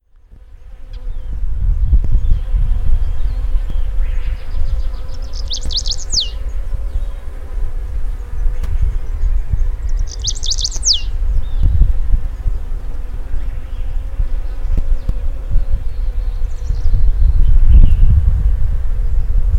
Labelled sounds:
Gosling's Bunting (Emberiza goslingi)
- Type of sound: song
- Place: Babanki, Mezam, Northwest, Cameroon
- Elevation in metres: 2200
- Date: 2016-11-12 08:30